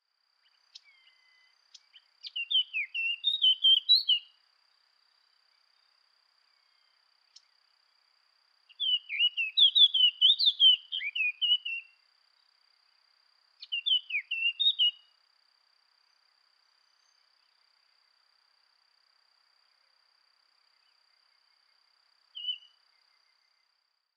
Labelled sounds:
Spot-throated Babbler (Pellorneum albiventre)
- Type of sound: song
- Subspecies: cinnamomeum
- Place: Tad Fane, Paksong KM38, Champasak, Laos
- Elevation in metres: 950
- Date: 2022-01-30 08:00